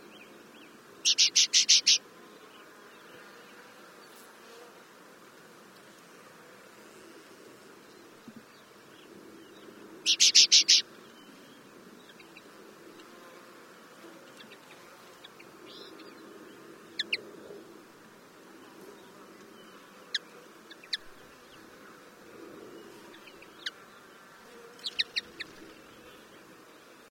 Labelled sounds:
Common Linnet (Linaria cannabina)